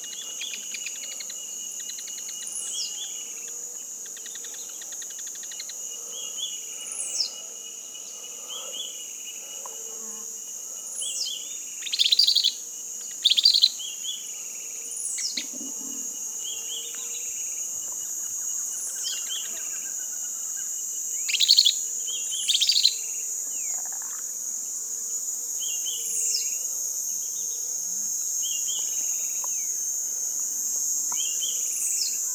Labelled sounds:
Tawny-crowned Pygmy Tyrant (Euscarthmus meloryphus)
- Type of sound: song
- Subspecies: fulviceps
- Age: adult
- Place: Quebrada Upaquihua (Tarapoto) San Martin, Peru
- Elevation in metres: 420
- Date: 2022-11-08 09:30